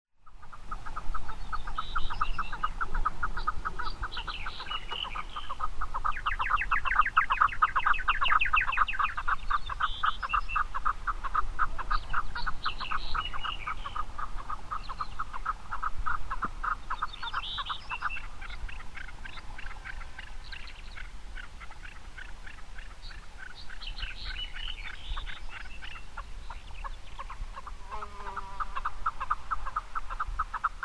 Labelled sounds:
Chukar Partridge (Alectoris chukar)
- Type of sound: song
- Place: Almaty region, Kazakhstan
- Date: 2023-05-26 13:00